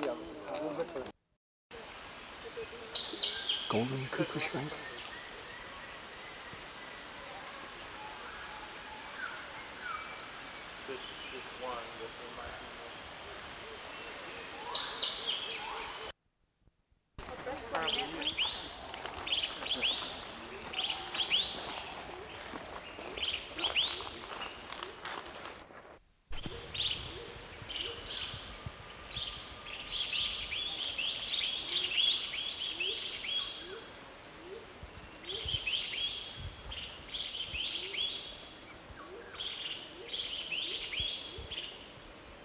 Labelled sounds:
Golden Cuckooshrike (Campochaera sloetii)
- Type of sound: song